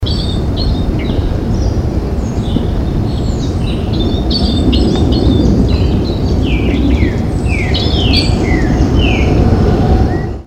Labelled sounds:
Blacksmith Thrush (Turdus subalaris)
- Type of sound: song
- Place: Serra da Cantareira State Park. São Paulo, Brazil
- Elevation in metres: 900
- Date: 1997-11-01